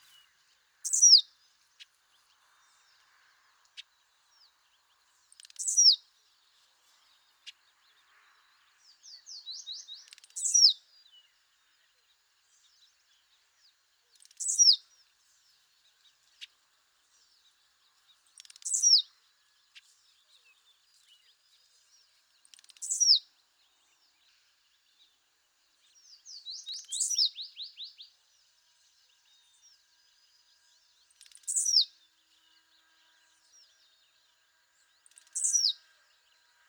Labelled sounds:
Blue-black Grassquit (Volatinia jacarina)
- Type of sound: song
- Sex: male
- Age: adult
- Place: San Lorenzo Cacaotepec, San Lorenzo Cacaotepec, Oaxaca, Mexico
- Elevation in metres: 1600
- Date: 2021-08-22 08:30